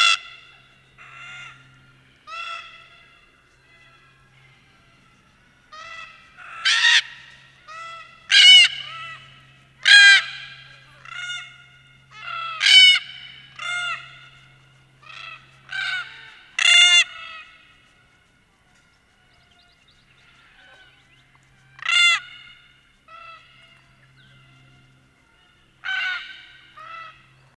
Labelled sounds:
Red-tailed Black Cockatoo (Calyptorhynchus banksii)
- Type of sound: call